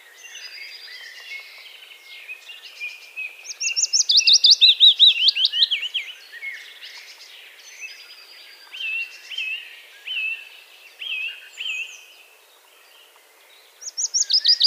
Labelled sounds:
Willow Warbler (Phylloscopus trochilus)
- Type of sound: song